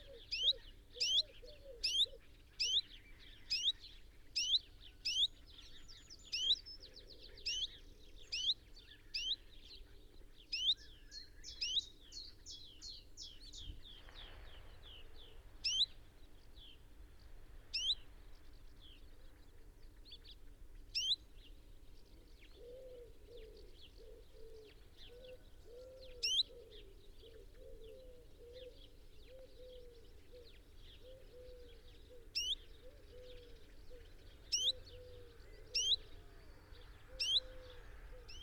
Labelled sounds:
Common Chiffchaff (Phylloscopus collybita)